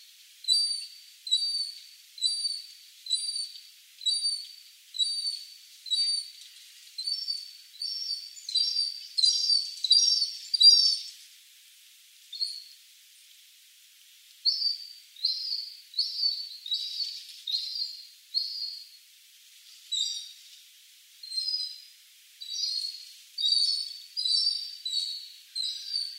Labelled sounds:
Lesser Black-backed Gull (Larus fuscus)
- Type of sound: begging call